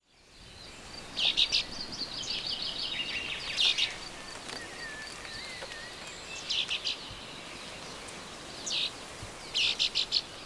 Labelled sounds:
Common Chaffinch (Fringilla coelebs)
- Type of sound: call
- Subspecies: moreletti
- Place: Furnas, São Miguel, Açores, Portugal
- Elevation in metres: 260
- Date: 2015-07-07 10:30